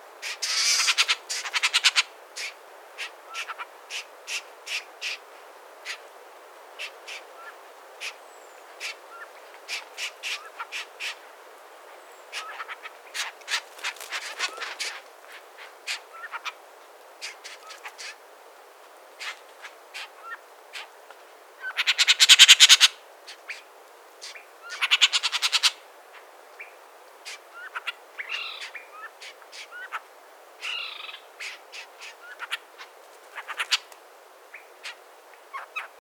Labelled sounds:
Canada Jay (Perisoreus canadensis)
- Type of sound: begging call